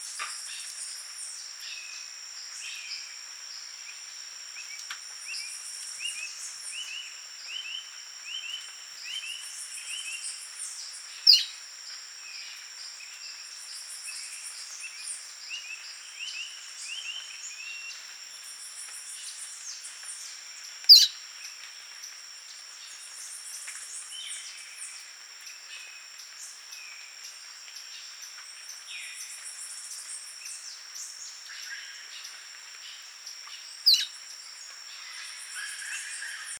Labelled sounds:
Variable Seedeater (Sporophila corvina)
- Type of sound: call